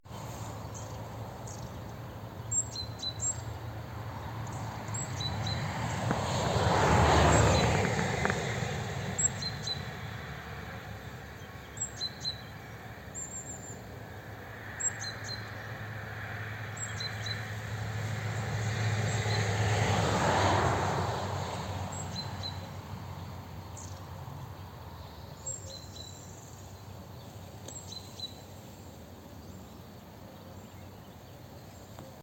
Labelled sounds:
Great Tit (Parus major)
- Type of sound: alarm call, song
- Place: Cuenca Alta del Manzanares (near Soto del Real), Madrid, Comunidad de Madrid, Spain
- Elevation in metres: 900
- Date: 2020-05-07 9:09